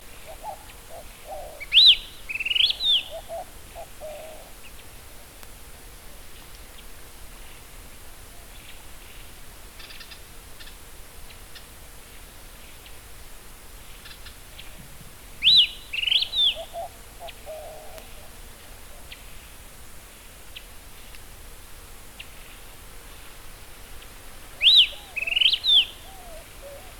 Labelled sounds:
Pileated Flycatcher (Xenotriccus mexicanus)
- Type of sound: song
- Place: Teotitlan, Oaxaca, Mexico
- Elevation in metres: 1500
- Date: 2001-03-21 09:30
- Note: ID certainty 100%. (Archiv. tape 126 side A track 1 seq. B)